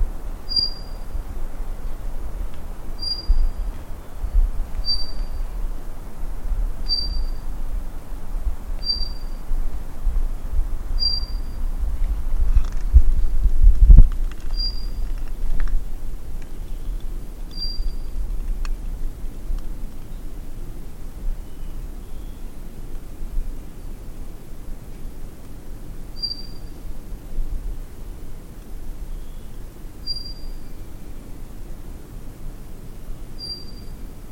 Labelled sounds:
Black-collared Jay (Cyanolyca armillata)
- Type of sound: call